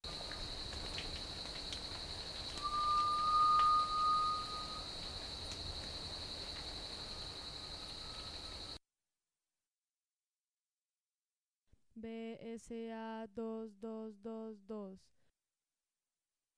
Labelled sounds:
Cinereous Tinamou (Crypturellus cinereus)
- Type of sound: song
- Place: PNN Chiribiquete, Solano, Caquetá, Colombia
- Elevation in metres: 350
- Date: 2000-01-04